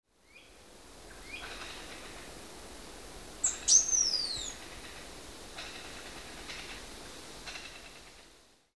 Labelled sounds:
Yellow-crested Manakin (Heterocercus flavivertex)
- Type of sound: song
- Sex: male
- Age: adult
- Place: Caracaraí, Roraima, Brazil
- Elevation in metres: 50
- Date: 2022-01-10 11:24